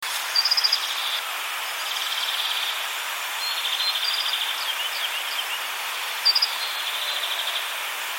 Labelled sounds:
Dunnock (Prunella modularis)
- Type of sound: ringing call
- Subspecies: occidentalis
- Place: Bromley by Bow, London, United Kingdom
- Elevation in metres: 7
- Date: 2009-03-17 06:10